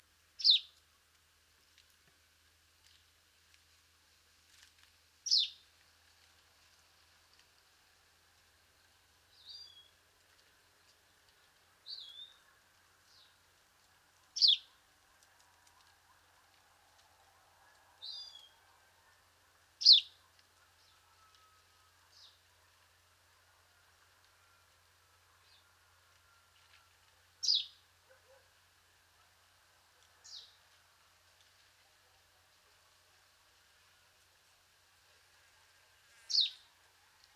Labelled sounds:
Painted Whitestart (Myioborus pictus)
- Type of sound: call
- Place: San Agustín Etla, San Agustín Etla, Oaxaca, Mexico
- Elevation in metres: 1800
- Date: 2021-03-11 10:00